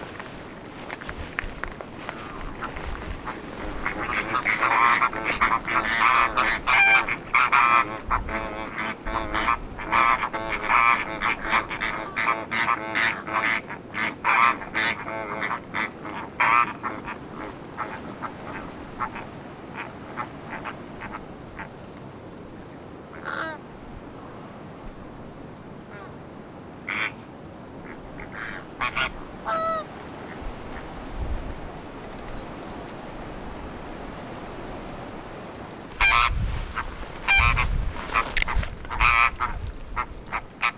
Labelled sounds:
American Flamingo (Phoenicopterus ruber)
- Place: Guamutal, Cienaga de Zapata, Matanzas, Cuba
- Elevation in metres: 0
- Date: 2021-02-01 11:00